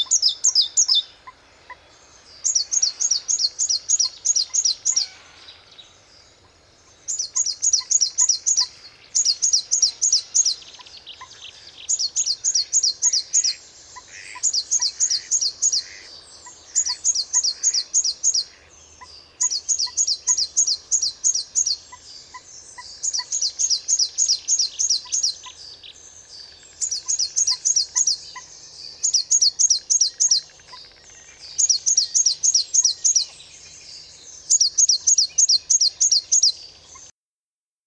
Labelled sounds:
African Blue Tit (Cyanistes teneriffae)
- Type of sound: song